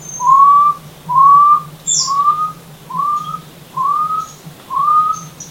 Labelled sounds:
Malayan Partridge (Arborophila campbelli)
- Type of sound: call
- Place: Cameron Highlands (near Tanah Rata), Pahang, Malaysia
- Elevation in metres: 1500
- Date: 2019-03-14 11:30
- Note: I was fortunate to observe 8 of these birds in a social group. This is the third time I am seeing the presumed same group at this site. They are extremely shy birds. I met them going down a slope to their feeding grounds at 8.45am and again on the return upslope at 11.30am. They have to cross a mountain road and usually dash across or fly across. My presence of course made them more cautious when crossing, and once the group got split up. I then the opportunity to have a short recording of contact calls made by the group that had crossed over to the gang left behind. The contact calls are disyllabic notes uttered at 1.2 notes per second, lasting ~0.5-0.6 seconds with ~0.5 second gap in between. They are low frequency notes. Although they are heard by the human ear as disyllabic notes, both the waveform and sonogram suggest they are a single note. A short call recording is available here